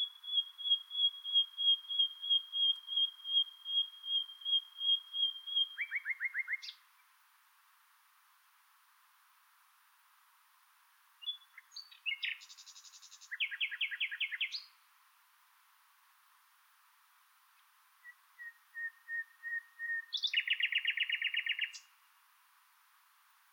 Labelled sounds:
Common Nightingale (Luscinia megarhynchos)
- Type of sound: song